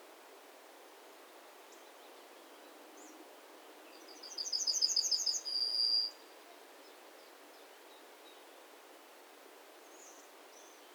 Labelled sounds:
Yellowhammer (Emberiza citrinella)
- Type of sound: song